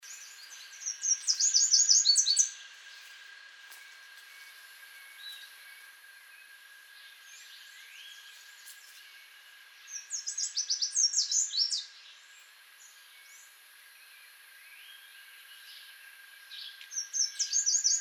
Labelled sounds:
Chestnut-capped Warbler (Basileuterus delattrii)
- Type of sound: song
- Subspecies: delattrii
- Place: Paval, Chiapas, Mexico
- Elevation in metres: 400
- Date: 2015-03-29 10:16
- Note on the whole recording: Individual No 2 recorded today below Paval at 400m; my choice of subspecies to reflect the apparent vocal affinities of this population with southern forms, an issue well known to many; singing from 2m up in shrubbery inside disturbed (but nice) forest